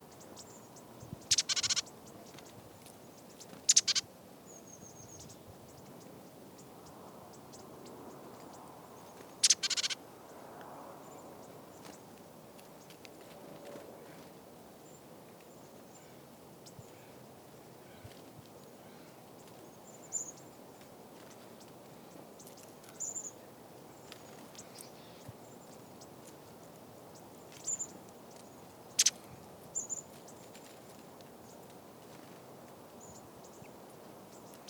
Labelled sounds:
Bridled Titmouse (Baeolophus wollweberi)
- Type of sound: call
- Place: United States Prescott, Yavapai, Arizona, United States
- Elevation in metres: 1800
- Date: 2012-11-09 01:00